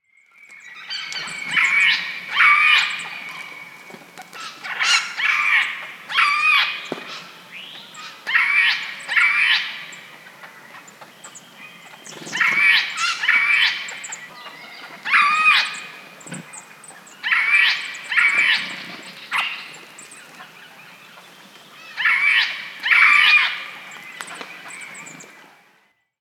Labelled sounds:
White-browed Babbler (Pomatostomus superciliosus)
- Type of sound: call
- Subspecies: ashbyi
- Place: Tomingley Rd, Dryandra Woodland, Western Australia, Australia
- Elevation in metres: 340
- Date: 2017-07-31 07:30